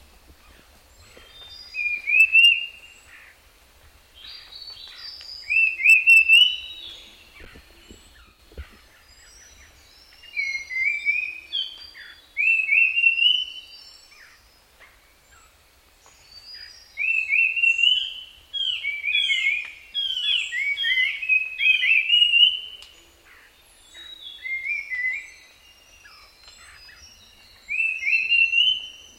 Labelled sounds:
Sulawesi Babbler (Pellorneum celebense)
- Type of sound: song
- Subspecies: rufofuscum
- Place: Lore Lindu National Park, Sulawesi, Indonesia
- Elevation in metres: 1900
- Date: 2013-09-29 09:00